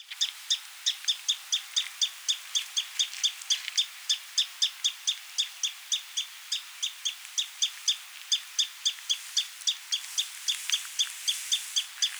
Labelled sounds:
Winter Wren (Troglodytes hiemalis)
- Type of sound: call
- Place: Fountain, El Paso County, Colorado, United States
- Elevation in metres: 1700
- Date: 2015-12-14 11:11